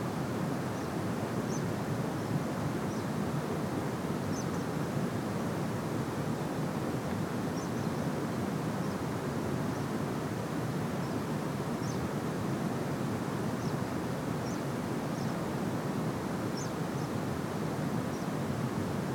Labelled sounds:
Pallas's Reed Bunting (Emberiza pallasi)
- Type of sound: alarm call